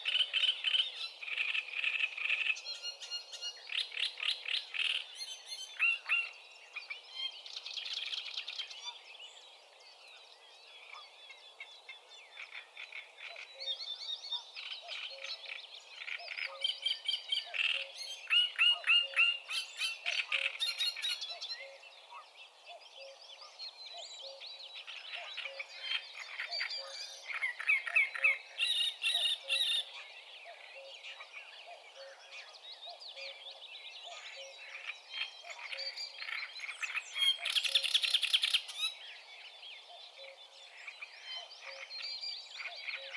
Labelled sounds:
Great Reed Warbler (Acrocephalus arundinaceus)
- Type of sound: song